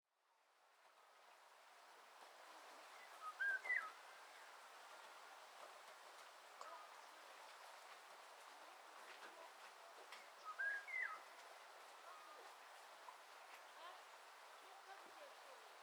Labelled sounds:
Indian Golden Oriole (Oriolus kundoo)
- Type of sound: subsong
- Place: Rŭshan, Rushon, Vilojati Muxtori Kūhistoni Badaxşon, Tajikistan
- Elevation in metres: 2000
- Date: 2022-06-19 09:30